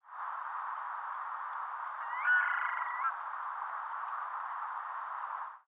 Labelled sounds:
Red-throated Loon (Gavia stellata)
- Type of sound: call
- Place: Offenbach (near Langen), Darmstadt, Hessen, Germany
- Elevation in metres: 100
- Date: 2022-02-05 09:00
- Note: two birds could be seen